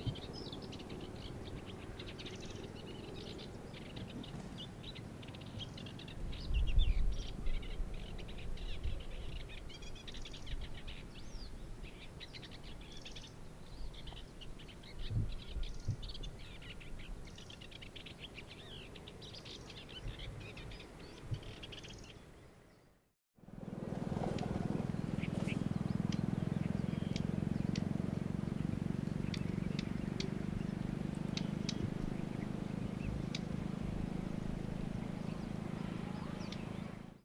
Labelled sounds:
Sykes's Warbler (Iduna rama)